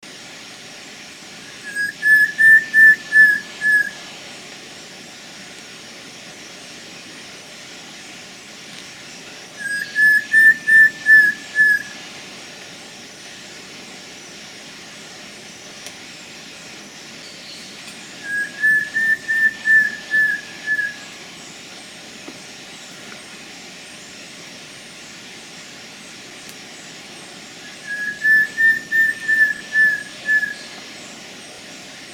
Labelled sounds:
Streak-chested Antpitta (Hylopezus perspicillatus)
- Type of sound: song
- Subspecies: lizanoi
- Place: Carara NP Loop trail, Costa Rica
- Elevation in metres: 90
- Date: 2017-11-22 09:30